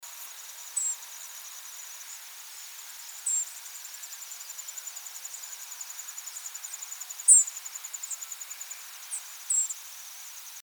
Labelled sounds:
LeConte's Sparrow (Ammospiza leconteii)
- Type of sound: flight call
- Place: Prairie Green, Kane County, Illinois, United States
- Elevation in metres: 220
- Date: 2016-10-10 08:45